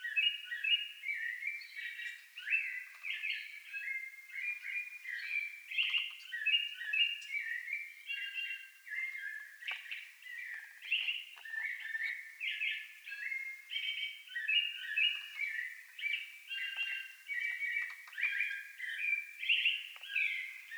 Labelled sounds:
White-throated Thrush (Turdus assimilis)